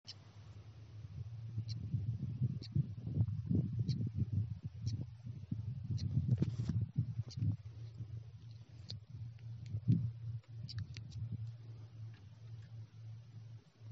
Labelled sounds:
Marmora's Warbler (Curruca sarda)
- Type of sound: call
- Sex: male
- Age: adult
- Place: Torre di Cala Domestica - Buggerru - Sardegna, Italy
- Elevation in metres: 40
- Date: 2021-08-16 13:00